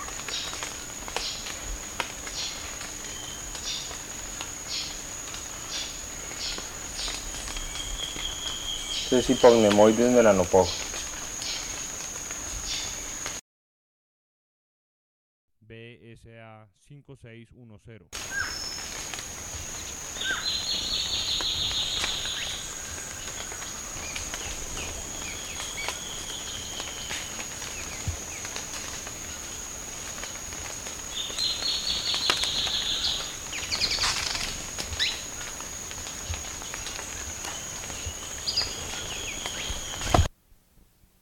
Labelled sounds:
Black-chinned Antbird (Hypocnemoides melanopogon)